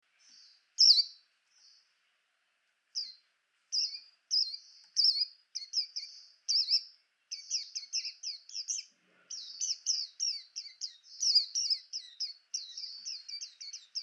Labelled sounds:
Swinhoe's White-eye (Zosterops simplex)
- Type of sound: song, subsong
- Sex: male
- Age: adult
- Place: Outer Ring Forest Belt, Minhang, Shanghai, China
- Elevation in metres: 10
- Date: 2022-11-17 10:30
- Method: in net
- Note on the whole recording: lower sound